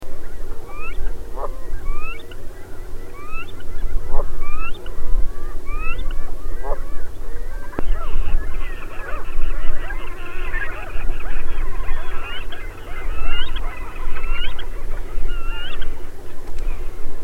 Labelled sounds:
Black-necked Grebe (Podiceps nigricollis)
- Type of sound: calls/song
- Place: Quill Lakes, Road 640, SK, Canada
- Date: 2013-05-16 15:13